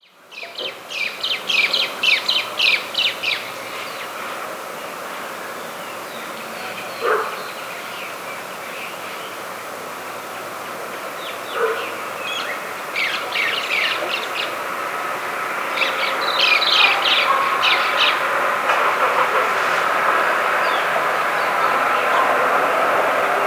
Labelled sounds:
Social Flycatcher (Myiozetetes similis)
- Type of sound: call, song
- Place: Xalapa Enríquez, Xalapa, Veracruz, Mexico
- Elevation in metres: 1400
- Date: 2015-10-14 08:30